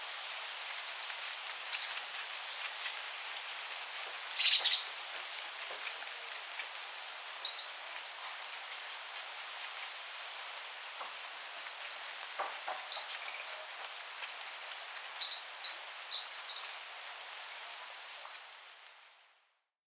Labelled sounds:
Tropical Kingbird (Tyrannus melancholicus)
- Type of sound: call
- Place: Sani Lodge, Sucumbíos, Ecuador
- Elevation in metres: 240
- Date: 2019-06-26 16:00